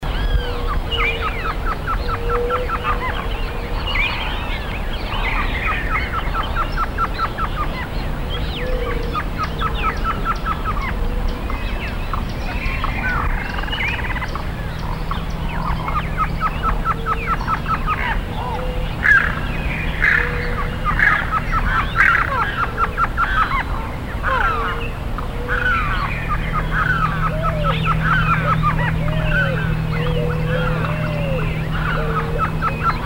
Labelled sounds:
Black-crested Antshrike (Sakesphorus canadensis)
- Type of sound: song
- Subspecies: pulchellus
- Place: Cienaga del Convento (Parque Crocodilia), Vereda El Puerto, Sabanagrande, Atlantico, Colombia
- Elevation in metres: 2
- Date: 2001-05-13 17:00